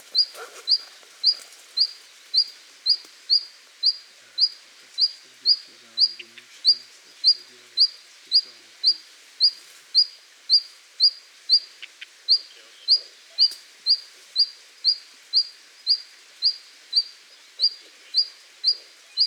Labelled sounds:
Red-flanked Bluetail (Tarsiger cyanurus)